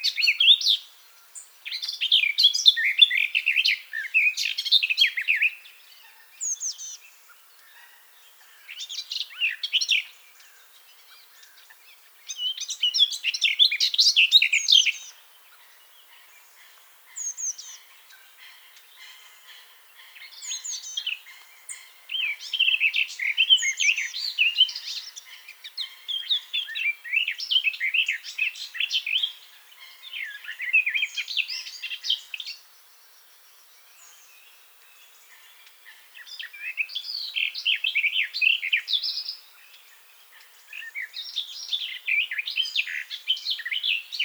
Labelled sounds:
Garden Warbler (Sylvia borin)
- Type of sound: song